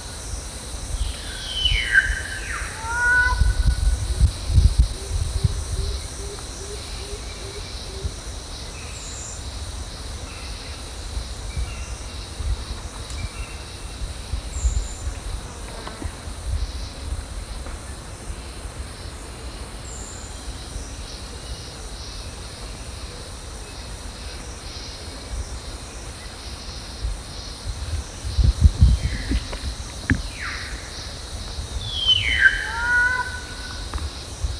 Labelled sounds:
Long-tailed Myna (Mino kreffti)
- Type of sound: call